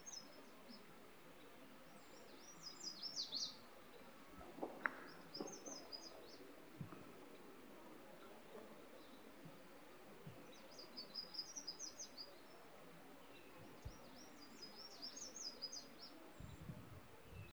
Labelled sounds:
Red-faced Warbler (Cardellina rubrifrons)
- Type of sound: song